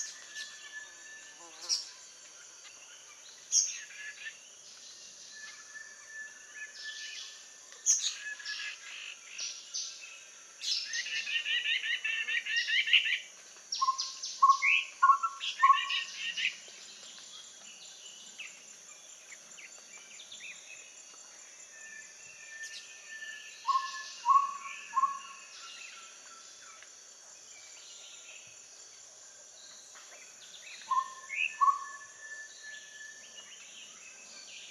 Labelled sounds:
Chestnut-rumped Babbler (Stachyris maculata)
- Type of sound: song